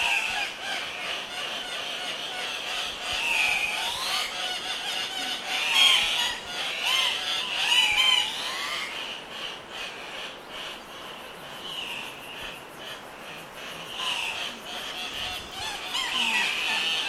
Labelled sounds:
Andean Cock-of-the-rock (Rupicola peruvianus)
- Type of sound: call